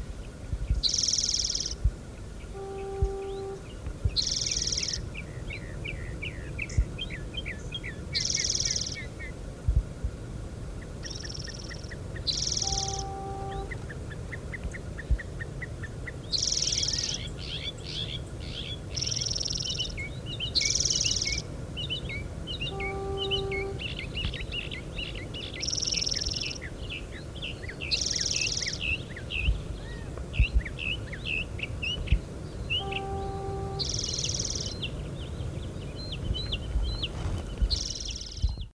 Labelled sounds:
Spotted Towhee (Pipilo maculatus)
- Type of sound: song